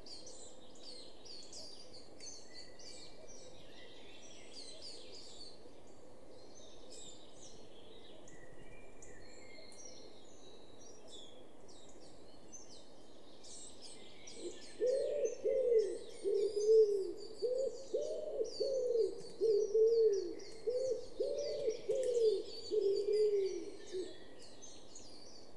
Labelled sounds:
Common Wood Pigeon (Columba palumbus)
- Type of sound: song